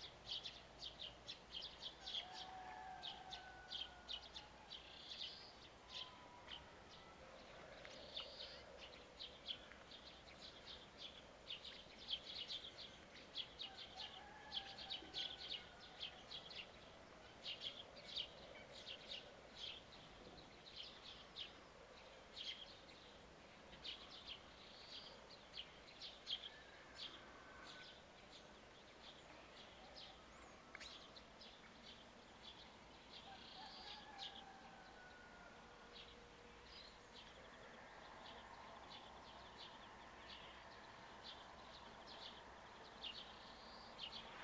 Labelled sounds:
Eurasian Tree Sparrow (Passer montanus)
- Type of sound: call